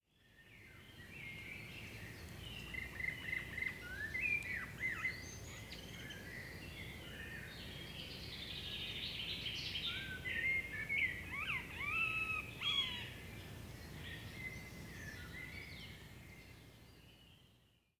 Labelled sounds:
Common Blackbird (Turdus merula)
- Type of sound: imitation, song
- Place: Naturpark Stromberg-Heuchelberg, Baden-Württemberg, Germany
- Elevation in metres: 400
- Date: 2020-05-30 21:08
- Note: Mimicry of Black Woodpecker Dryocopus martius and European Crested Tit Lophophanes cristatus. Unattended recording from frequently used forest track in mixed forest. Equipment: Sony PCM-D100. Not exact location. Extract of XC686447